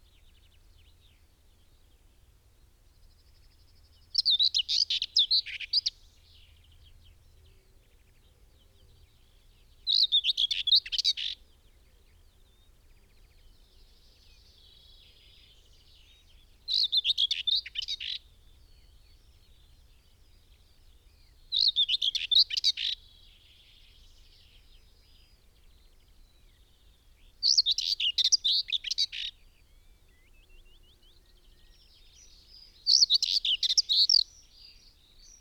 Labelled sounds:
Common Whitethroat (Curruca communis)
- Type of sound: song